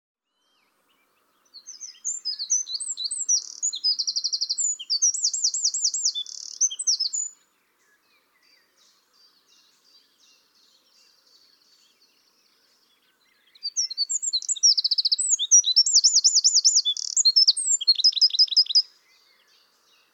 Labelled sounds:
Eurasian Wren (Troglodytes troglodytes)
- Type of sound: song
- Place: Mechels Broek, Mechelen, Antwerpen, Belgium
- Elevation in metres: 0
- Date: 2020-05-31 06:15